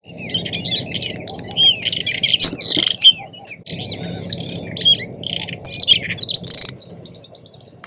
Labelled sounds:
White-throated Robin (Irania gutturalis)
- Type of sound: call, song
- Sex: male
- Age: adult
- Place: Dubai, United Arab Emirates
- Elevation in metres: 90
- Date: 2023-04-07 09:00